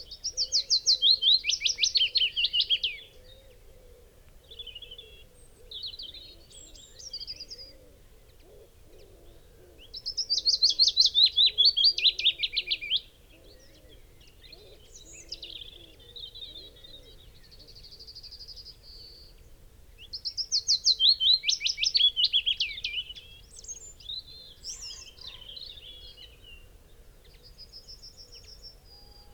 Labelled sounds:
Willow Warbler (Phylloscopus trochilus)
- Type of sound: song